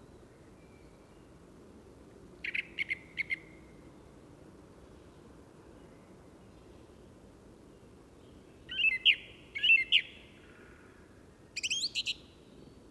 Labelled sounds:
Song Thrush (Turdus philomelos)
- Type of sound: song